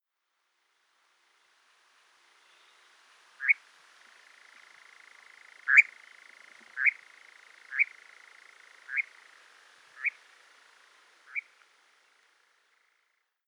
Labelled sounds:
European Nightjar (Caprimulgus europaeus)
- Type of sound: song
- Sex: male
- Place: Soest, Soest, Utrecht, Netherlands
- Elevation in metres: 20
- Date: 2019-06-17 22:38
- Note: calling male